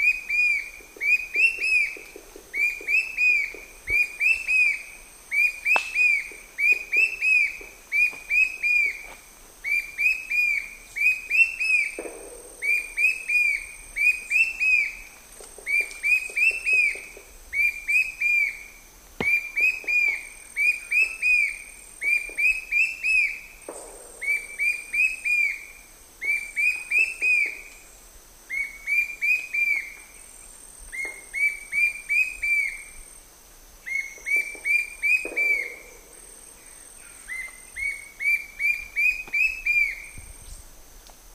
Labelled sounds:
Citron-bellied Attila (Attila citriniventris)